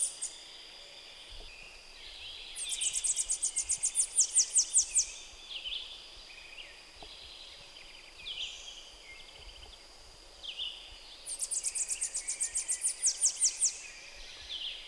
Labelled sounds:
Bananaquit (Coereba flaveola)
- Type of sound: song